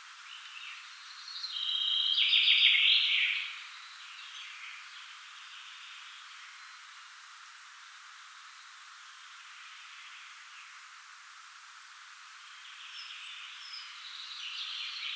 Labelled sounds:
Common Chaffinch (Fringilla coelebs)
- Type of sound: song